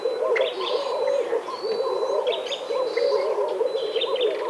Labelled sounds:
Bar-throated Apalis (Apalis thoracica)
- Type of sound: call
- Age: adult
- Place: City of Matlosana (near Klerksdorp), Southern DC, North West, South Africa
- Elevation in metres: 1400
- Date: 2021-07-25 07:00
- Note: Calling from farm yard garden